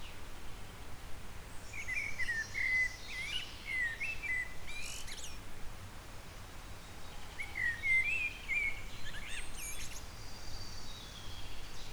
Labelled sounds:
Common Blackbird (Turdus merula)
- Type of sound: song